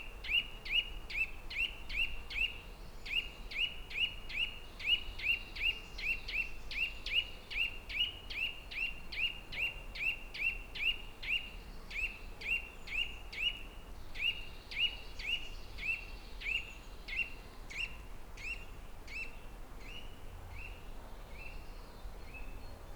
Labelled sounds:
Eurasian Nuthatch (Sitta europaea)
- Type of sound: call